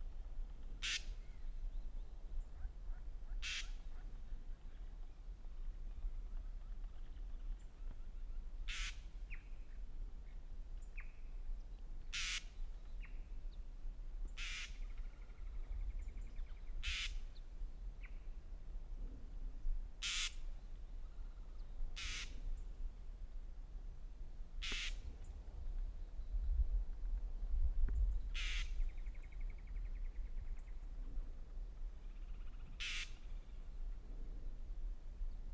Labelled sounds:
White-banded Mockingbird (Mimus triurus)
- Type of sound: call